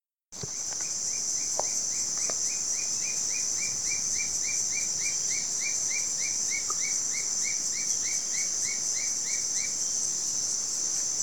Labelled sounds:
Rusty-breasted Nunlet (Nonnula rubecula)
- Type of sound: call
- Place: Ribeirão João Leite - Goiânia, GO, Brazil
- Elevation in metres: 850
- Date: 2017-02-26 05:00
- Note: Na procura da saracura-lisa ( Amaurolimnas concolor ) a especie respondeu - Area de grotas com mata seca e brejos com nascentes